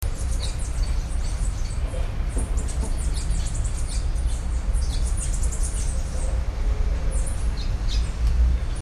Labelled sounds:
Bananaquit (Coereba flaveola)
- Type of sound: song
- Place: Lima, grounds of Museo de Historia Natural, Peru
- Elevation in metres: 100